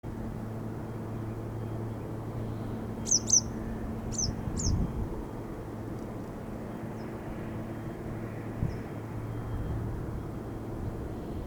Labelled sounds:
Western Yellow Wagtail (Motacilla flava)
- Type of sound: call
- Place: Noyabrsk, Gorod Noyabr'sk, Yamalo-Nenets Autonomous Okrug, Russian Federation
- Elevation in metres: 90
- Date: 2018-06-04 08:00